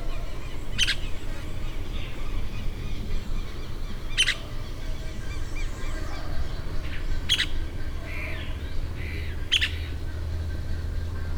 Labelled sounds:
White-spotted Woodpecker (Veniliornis spilogaster)
- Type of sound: call